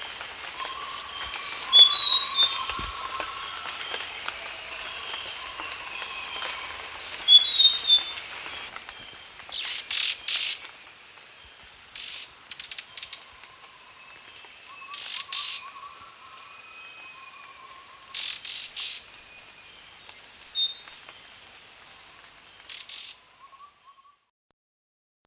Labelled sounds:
Grey-chested Jungle Flycatcher (Cyornis umbratilis)
- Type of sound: song